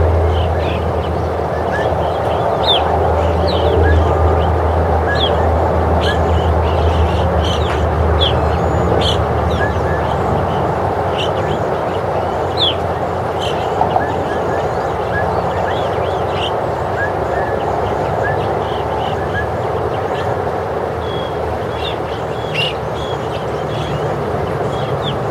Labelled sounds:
Evening Grosbeak (Hesperiphona vespertina)
- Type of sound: Soft whistled "pwoo" contact calls among flock in addition to typical loud harsh